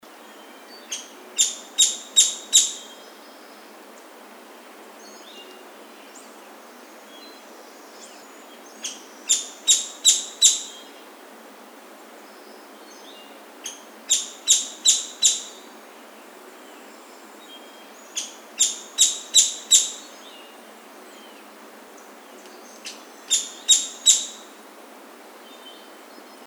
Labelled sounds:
Streak-capped Treehunter (Thripadectes virgaticeps)
- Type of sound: song
- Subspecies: virgaticeps
- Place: Tandayapa Bird Lodge, Tandayapa Valley, Pichincha, Ecuador
- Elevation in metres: 1830
- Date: 2000-11-19 06:30